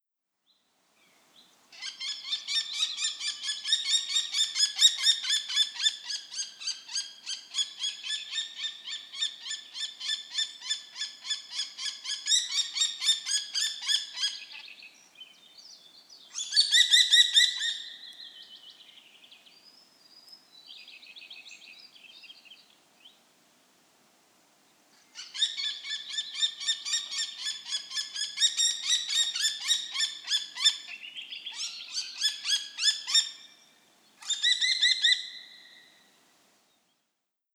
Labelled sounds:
Common Kestrel (Falco tinnunculus)
- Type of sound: alarm call
- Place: Vindeln, Vindeln Municipality, Västerbottens län, Sweden
- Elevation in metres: 170
- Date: 2021-05-24 16:00